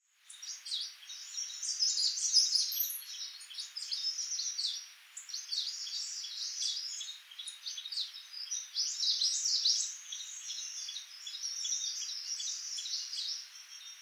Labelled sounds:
Blyth's Leaf Warbler (Phylloscopus reguloides)
- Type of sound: song
- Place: Nam Kat Yorla Pa (waterfall road), Oudomxay, Laos
- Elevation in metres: 800
- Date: 2021-03-08 07:00
- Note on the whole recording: ID based on song